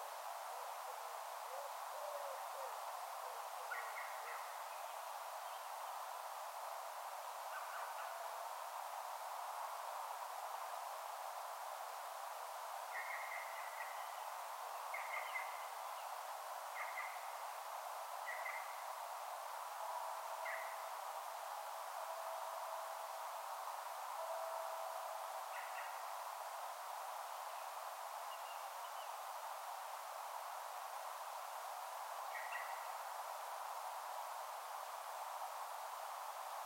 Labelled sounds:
European Green Woodpecker (Picus viridis)